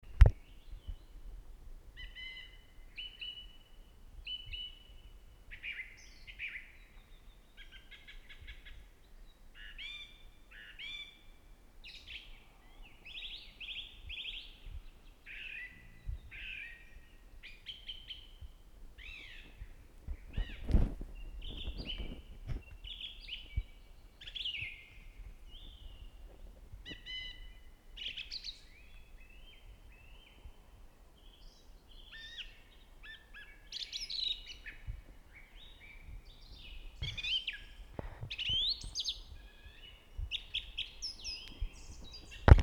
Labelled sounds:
Song Thrush (Turdus philomelos)
- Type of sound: song
- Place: Gmina Milicz, milicki, Województwo dolnośląskie, Poland
- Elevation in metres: 120
- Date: 2019-06-19 22:00